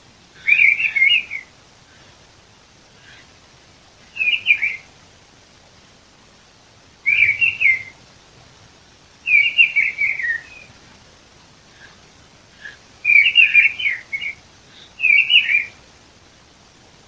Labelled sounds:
Mistle Thrush (Turdus viscivorus)
- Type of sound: song